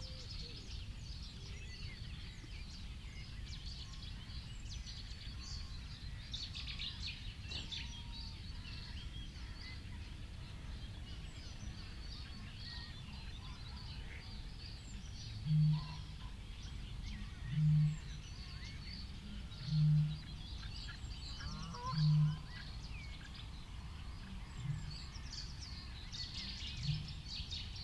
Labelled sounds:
Eurasian Bittern (Botaurus stellaris)
- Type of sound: song